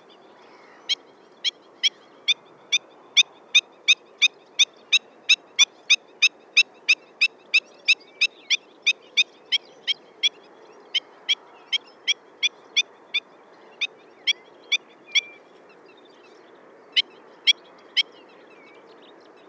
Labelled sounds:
Black-winged Stilt (Himantopus himantopus)
- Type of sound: call